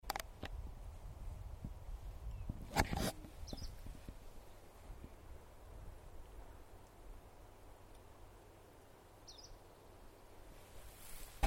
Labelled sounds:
Hume's Leaf Warbler (Phylloscopus humei)
- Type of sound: call
- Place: Brandholmens reningsverk, Nyköping, Sweden
- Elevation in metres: 0
- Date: 2021-01-04 11:00